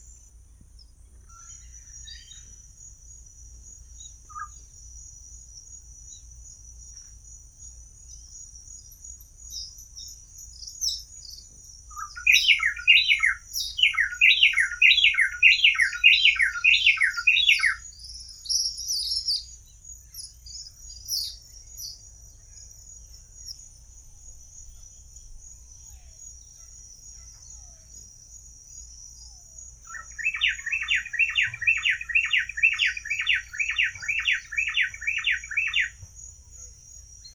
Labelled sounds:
Buff-breasted Wren (Cantorchilus leucotis)
- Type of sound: song